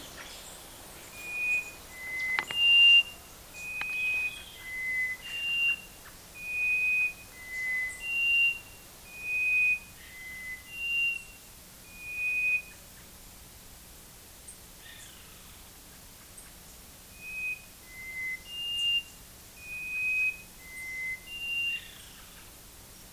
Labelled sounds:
Chestnut-breasted Wren (Cyphorhinus thoracicus)
- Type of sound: song
- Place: Sonsón, Antioquia, Vereda San Francisco, Cerro de las Palomas, Páramo de Sonsón, Colombia
- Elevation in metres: 2800
- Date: 2010-01-06 07:30
- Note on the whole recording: Ref: OHM067B 1148. Dos individuos escuchados en sotobosque denso alrededor de robledal. 15 m del mic